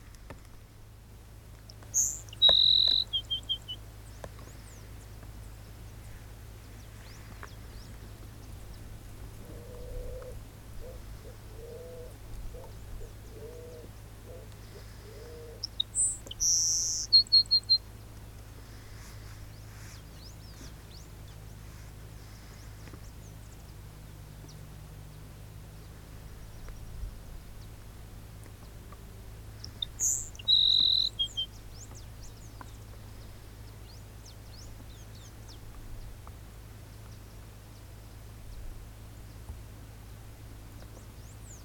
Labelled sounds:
Grassland Sparrow (Ammodramus humeralis)
- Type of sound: song
- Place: Mina Clavero, Córdoba, Argentina
- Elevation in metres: 900
- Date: 2021-10-09 08:30